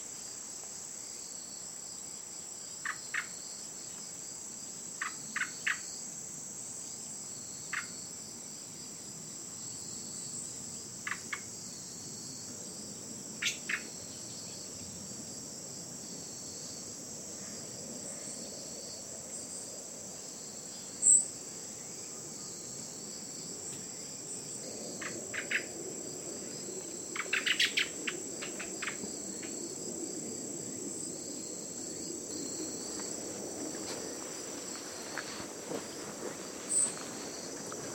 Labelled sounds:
Grey-backed Thrush (Turdus hortulorum)
- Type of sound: alarm call, call
- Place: Gunsan, Jeollabuk-do, South Korea
- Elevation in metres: 20
- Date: 2020-09-17 15:01